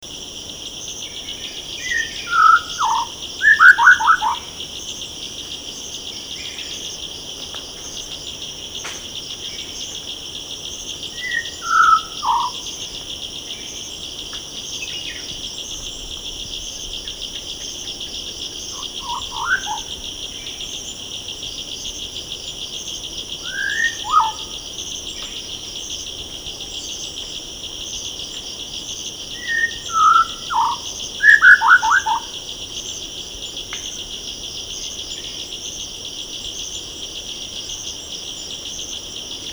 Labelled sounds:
Andaman Shama (Copsychus albiventris)
- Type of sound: song
- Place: Mount Harriet, South Andaman, India
- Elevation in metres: 150
- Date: 2011-11-14
- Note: Calling from thick cover in primary forest, bird occasionally came into view